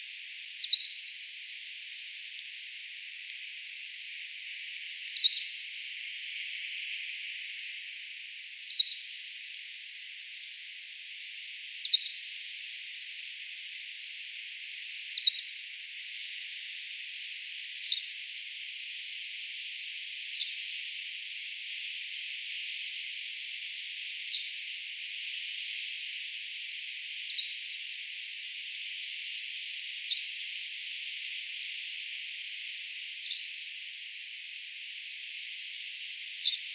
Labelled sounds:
White Wagtail (Motacilla alba)
- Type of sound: call
- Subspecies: baicalensis
- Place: Baikal Ringing Station, Tankhoy, Irkutsk, Russian Federation
- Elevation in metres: 440
- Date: 2018-05-29 16:24